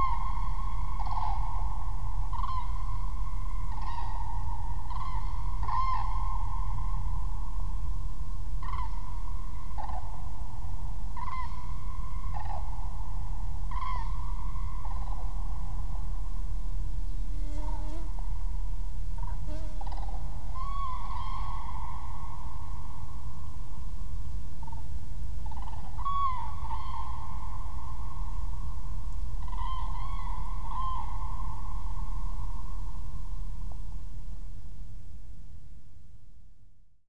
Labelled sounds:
Common Crane (Grus grus)
- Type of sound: nocturnal flight call